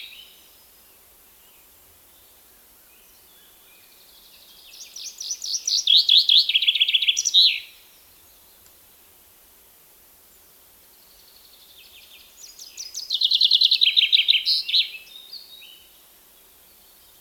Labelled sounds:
Common Chaffinch (Fringilla coelebs)
- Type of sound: song